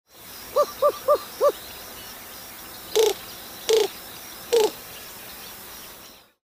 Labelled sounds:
Greater Roadrunner (Geococcyx californianus)
- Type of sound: bill rattle, call
- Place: Proctor Valley Rd, San Diego County, California, United States
- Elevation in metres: 170
- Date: 2020-07-03 08:26
- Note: barking and bill rattle